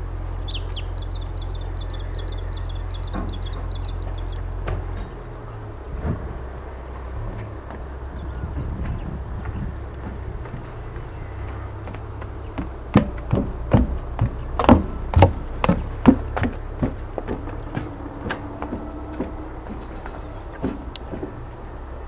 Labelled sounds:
Bluethroat (Luscinia svecica)
- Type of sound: song